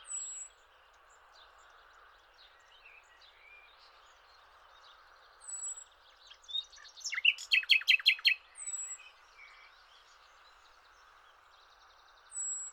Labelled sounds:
Common Nightingale (Luscinia megarhynchos)